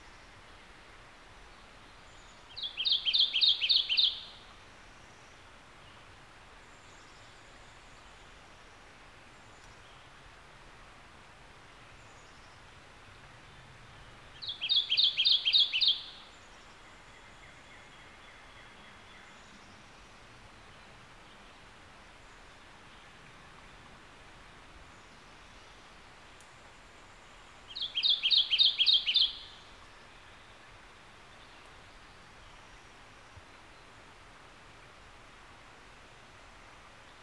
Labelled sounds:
Kentucky Warbler (Geothlypis formosa)
- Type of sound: song
- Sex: male
- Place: Bankhead National Forest, NW Road, Lawrence County, Alabama, United States
- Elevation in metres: 260
- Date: 2018-04-23 09:00
- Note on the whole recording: Singing bird near hiking trail in low undergrowth at a distance of 30 feet